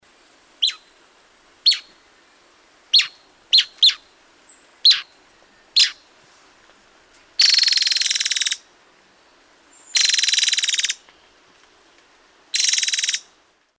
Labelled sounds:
Ferruginous Antbird (Drymophila ferruginea)
- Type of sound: ST3 modulated call, ST4 rattle
- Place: Parque do Zizo, Sao Paulo state, Brazil
- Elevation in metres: 650
- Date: 2006-11-08 15:02
- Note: Edge of humid forest. In bamboo. Single bird, alarmed by my approach